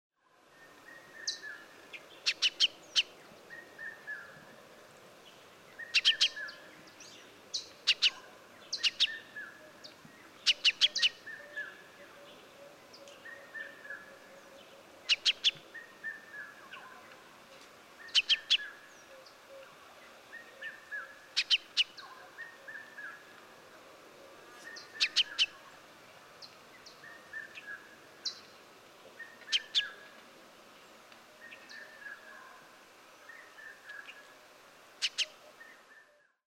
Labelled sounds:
Western Violet-backed Sunbird (Anthreptes longuemarei)
- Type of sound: call
- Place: Kasanka National Park, Northern Province, Zambia
- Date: 2016-09-23 07:00